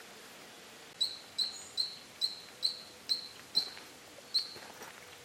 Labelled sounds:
Short-tailed Pygmy Tyrant (Myiornis ecaudatus)
- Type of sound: call
- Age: adult
- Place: Sinop, Cascalheiras - Mato Grosso, Brazil
- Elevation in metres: 340
- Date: 2023-02-18 10:55
- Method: in the hand